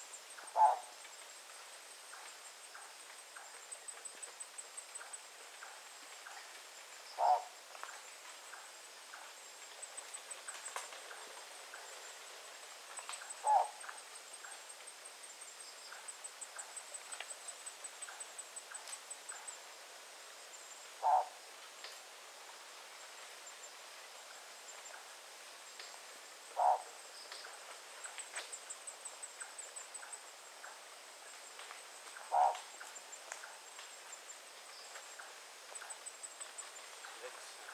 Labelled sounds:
Mantanani Scops Owl (Otus mantananensis)
- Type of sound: call